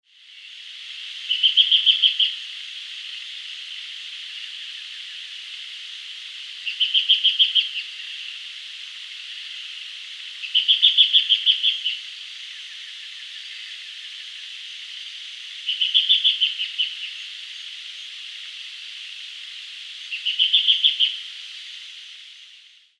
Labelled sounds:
Fuscous Flycatcher (Cnemotriccus fuscatus)
- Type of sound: song
- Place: Reserva Limoy, Alto Parana, Paraguay
- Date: 2000-09-09